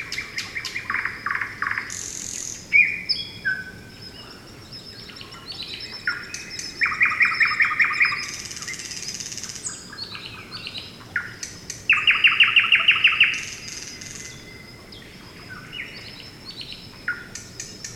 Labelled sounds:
Thrush Nightingale (Luscinia luscinia)
- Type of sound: song